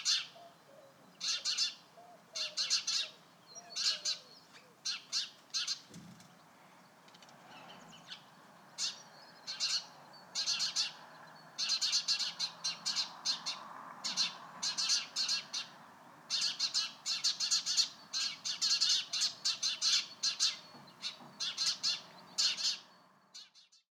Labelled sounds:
House Sparrow (Passer domesticus)
- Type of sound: alarm call